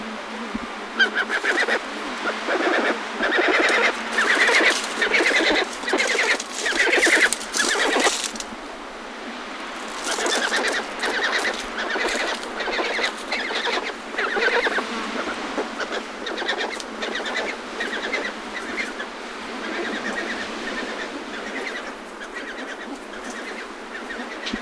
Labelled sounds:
Weka (Gallirallus australis)
- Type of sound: begging call
- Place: Abel Tasman National Park, Tasman District, Tasman, New Zealand
- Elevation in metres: 10
- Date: 2014-01-02 18:00